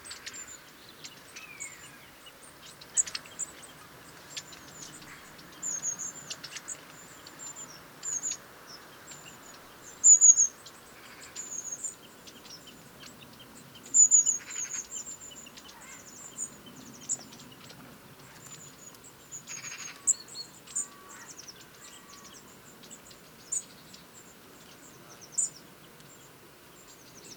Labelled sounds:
Long-tailed Tit (Aegithalos caudatus)
- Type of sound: call